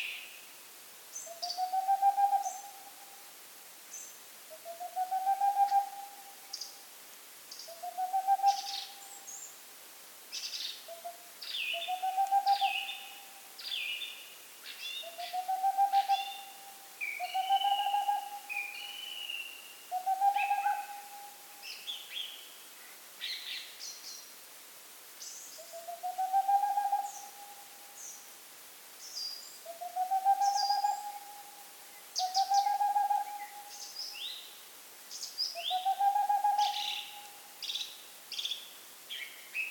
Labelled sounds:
Boreal Owl (Aegolius funereus)
- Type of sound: song